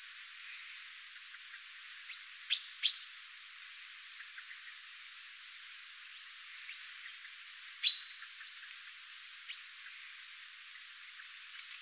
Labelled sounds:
Common Chaffinch (Fringilla coelebs)